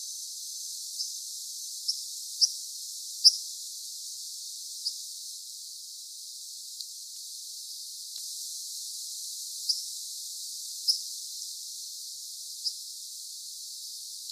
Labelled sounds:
White-throated Dipper (Cinclus cinclus)
- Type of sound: flight call
- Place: Pyrénées National Park (near Laruns), Pyrénées-Atlantiques, Aquitaine, France
- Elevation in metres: 800
- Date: 2014-05-16 18:00